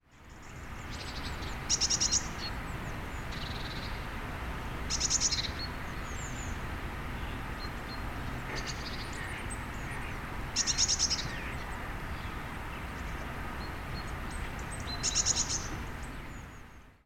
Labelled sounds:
Eurasian Blue Tit (Cyanistes caeruleus)
- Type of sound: call
- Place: Arrondissement d'Orléans (near Chécy), Loiret, Centre-Val de Loire, France
- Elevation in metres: 110
- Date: 2023-12-16 09:00